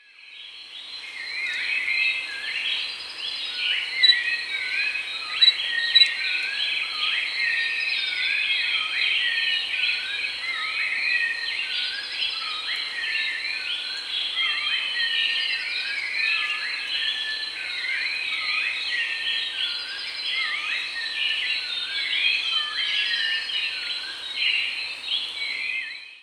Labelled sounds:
Large Wren-Babbler (Turdinus macrodactylus)
- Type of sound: song
- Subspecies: lepidopleura
- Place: Gunung Halimun NP, West Java, Indonesia
- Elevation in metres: 1300
- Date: 2015-02-18 08:30